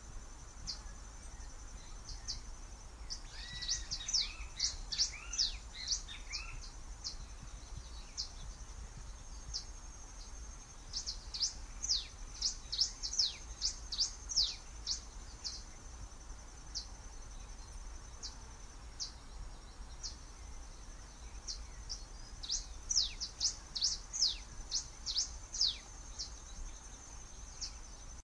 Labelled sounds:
Black-and-rufous Warbling Finch (Poospiza nigrorufa)